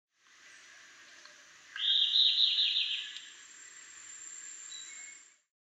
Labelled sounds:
Yellow-crowned Elaenia (Myiopagis flavivertex)
- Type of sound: call
- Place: Colakreek, Para, Suriname
- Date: 2014-03-22 10:30